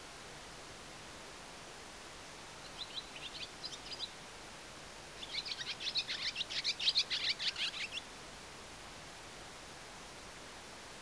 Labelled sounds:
Barn Swallow (Hirundo rustica)
- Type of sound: song
- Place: Ebberup, Assens Municipality, Region of Southern Denmark, Denmark
- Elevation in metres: 0
- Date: 2022-07-19 03:30